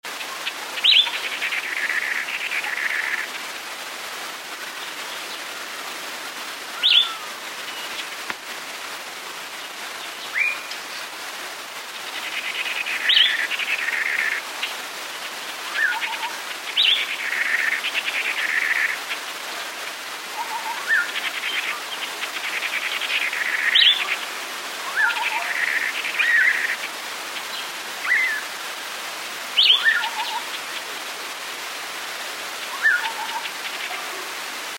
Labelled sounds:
Cape Batis (Batis capensis)
- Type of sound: call
- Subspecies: capensis
- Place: Nahoon Nature Reserve, South Africa
- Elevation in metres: 20
- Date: 2010-01-10 6:47
- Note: The Sombre Greenbul calls are the louder ones